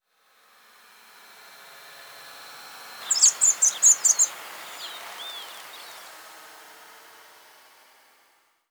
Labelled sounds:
Cinereous Conebill (Conirostrum cinereum)
- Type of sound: call
- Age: adult
- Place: Museo de Azapa, Chile
- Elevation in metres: 260
- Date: 2023-05-26 15:30
- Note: ZOOM0076_Tr1 - Comesebo chico - Contact Call.wav